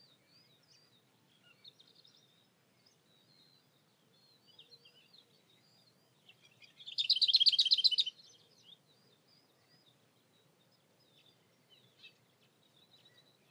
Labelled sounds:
Lesser Whitethroat (Curruca curruca)
- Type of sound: song